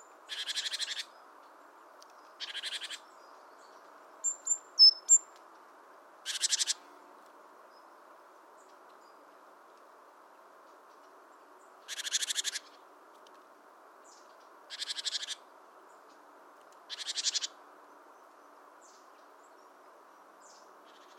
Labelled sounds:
Great Tit (Parus major)
- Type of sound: call